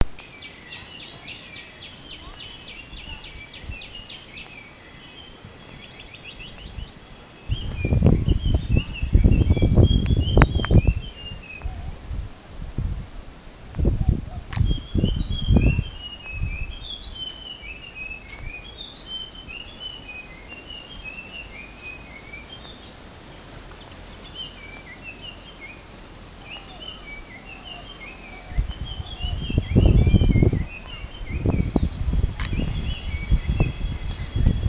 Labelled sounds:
Puff-throated Babbler (Pellorneum ruficeps)
- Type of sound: song
- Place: Booluvampatti, Coimbatore, Tamil Nadu, India
- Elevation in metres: 480
- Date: 2015-07-11 17:00
- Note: Need a confirmation as whether its PTB's song or not